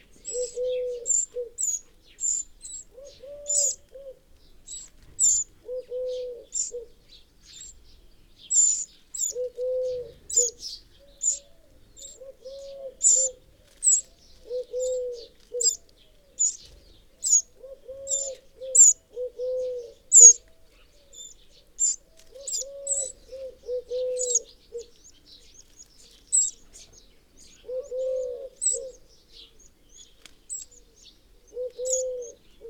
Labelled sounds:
Eurasian Wren (Troglodytes troglodytes)
- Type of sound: call